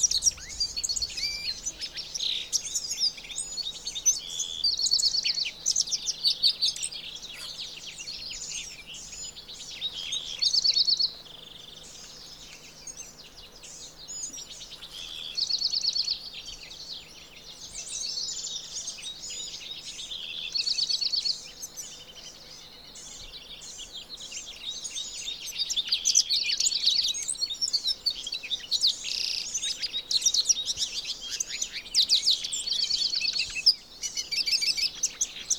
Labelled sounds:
Lawrence's Goldfinch (Spinus lawrencei)
- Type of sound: song